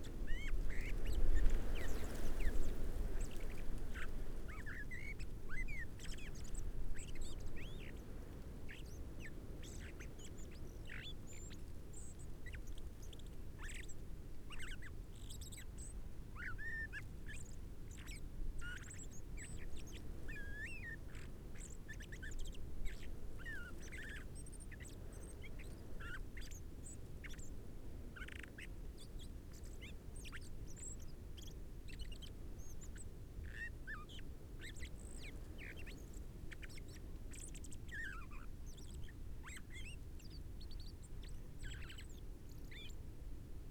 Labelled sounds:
Common Blackbird (Turdus merula)